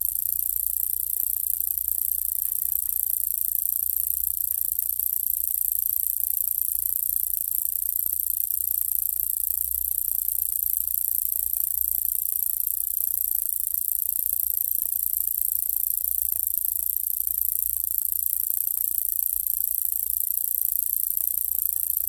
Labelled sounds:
Heath Bushcricket (Gampsocleis glabra)
- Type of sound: calling song